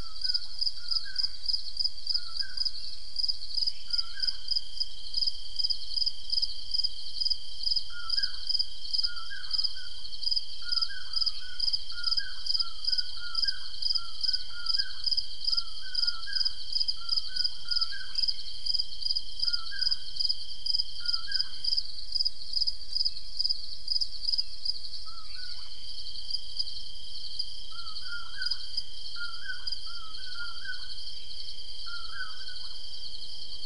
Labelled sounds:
Common Poorwill (Phalaenoptilus nuttallii)
- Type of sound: song